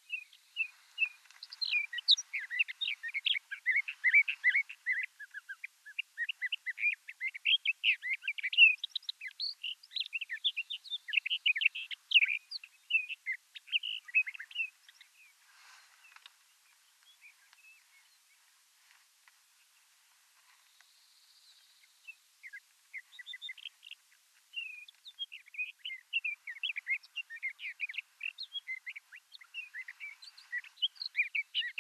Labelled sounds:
Sage Thrasher (Oreoscoptes montanus)
- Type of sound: song